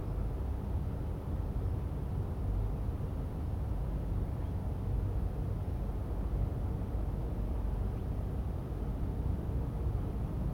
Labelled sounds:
Spotted Crake (Porzana porzana)
- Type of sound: nocturnal flight call
- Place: Bodegraven, Bodegraven-Reeuwijk, Zuid-Holland, Netherlands
- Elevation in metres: 0
- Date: 2020-09-15 2:22